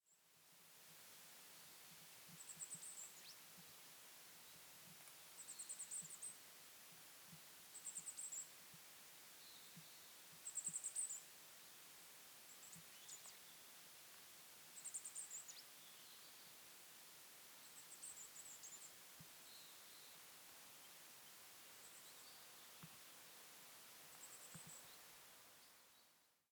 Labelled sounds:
Goldcrest (Regulus regulus)
- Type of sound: song
- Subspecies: teneriffae
- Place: Abona (near Vilaflor), Santa Cruz de Tenerife, Canarias, Spain
- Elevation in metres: 1700
- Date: 2016-04-09 18:00